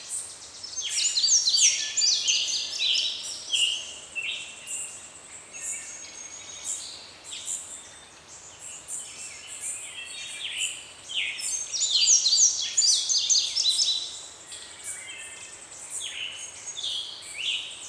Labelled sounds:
Indigo Bunting (Passerina cyanea)
- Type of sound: song
- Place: Lowell SGA, Kent County, Michigan, United States
- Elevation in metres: 240
- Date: 2019-07-11 07:40
- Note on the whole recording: Natural vocalization from dawn chorus with mixed forest and grassy field